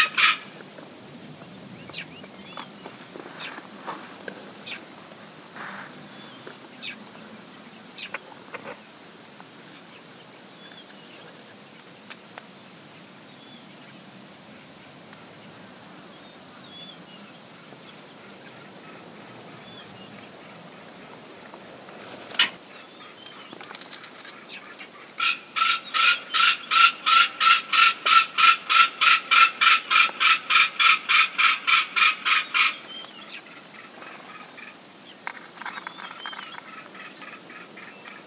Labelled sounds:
Northern Black Korhaan (Afrotis afraoides)
- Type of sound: song